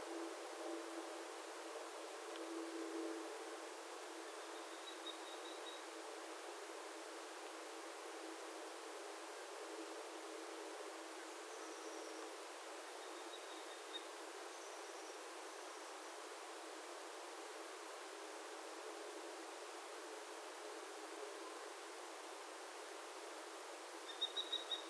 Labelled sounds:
Common Kestrel (Falco tinnunculus)
- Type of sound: call